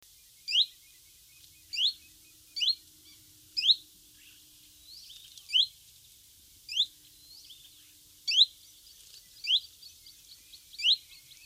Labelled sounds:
Common Chiffchaff (Phylloscopus collybita)
- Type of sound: call
- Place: Matsalu National Park, Ridala Parish, Läänemaa, Estonia
- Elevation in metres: 0
- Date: 2005-04-30 16:00